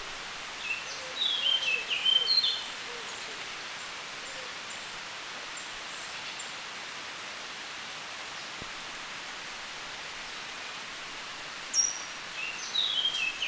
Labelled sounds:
Short-toed Treecreeper (Certhia brachydactyla)
- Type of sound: song